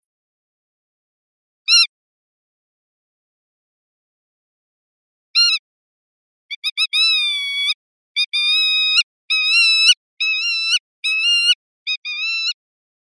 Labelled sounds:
Black-tailed Godwit (Limosa limosa)
- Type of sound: call
- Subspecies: limosa
- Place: Zegrze Reservoir, legionowski, mazowieckie, Poland
- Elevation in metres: 80
- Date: 2019-04-30 18:00